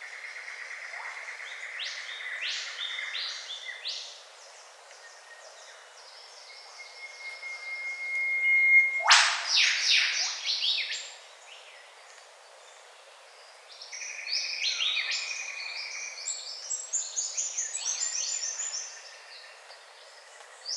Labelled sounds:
Eastern Whipbird (Psophodes olivaceus)